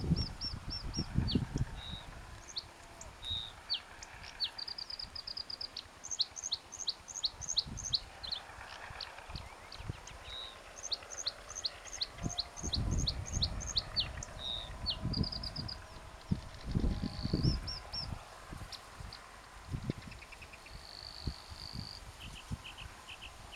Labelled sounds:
Bluethroat (Luscinia svecica)